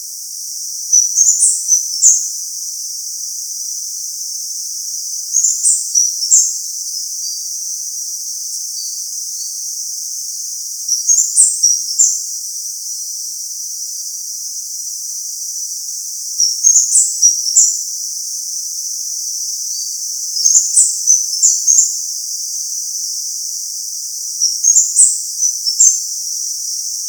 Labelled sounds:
Pemba Sunbird (Cinnyris pembae)
- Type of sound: song
- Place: Pemba North, Ngezi Forest edge, Tanzania
- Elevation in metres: 35
- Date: 2021-01-16 06:09